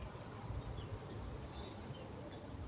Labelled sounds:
European Serin (Serinus serinus)
- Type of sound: song
- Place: Miercurea Ciuc, Municipiul Miercurea Ciuc, Județul Harghita, Romania
- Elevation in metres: 650
- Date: 2021-06-21 16:53